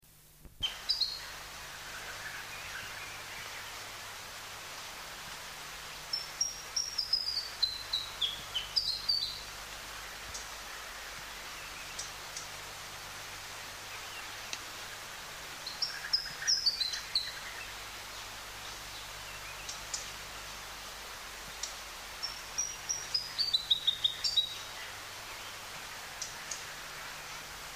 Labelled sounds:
Olive Sunbird (Cyanomitra olivacea)
- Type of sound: song
- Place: Ndundulu, Udzungwa Mts, Iringa Region, Tanzania